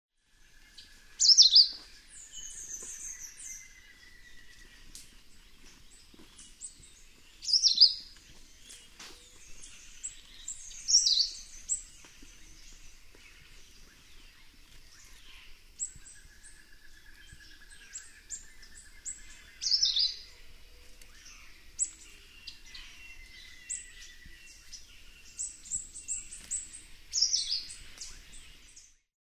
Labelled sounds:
Lesser Greenlet (Pachysylvia decurtata)
- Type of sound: song
- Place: PN Yaxhá, Petén, Guatemala
- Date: 2024-02-20 07:00